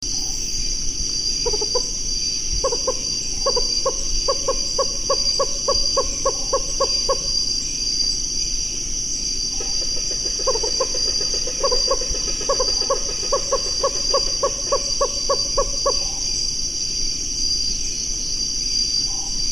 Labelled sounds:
Andaman Scops Owl (Otus balli)
- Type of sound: song
- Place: Baratang, Middle Andaman, India
- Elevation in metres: 50
- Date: 2006-12-18 21:30